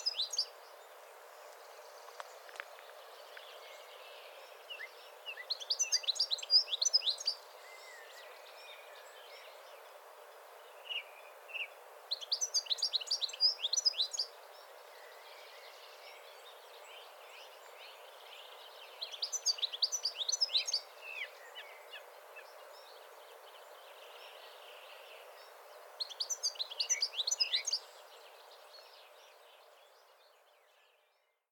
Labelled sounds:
European Goldfinch (Carduelis carduelis)
- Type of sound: song